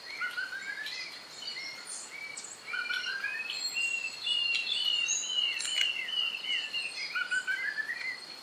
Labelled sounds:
Rufous-tailed Jacamar (Galbula ruficauda)
- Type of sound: alarm call, song
- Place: Parque Estadual Altamiro de Moura Pacheco, Goianápolis, Goiás, Brazil
- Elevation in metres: 800
- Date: 2022-08-06 9:34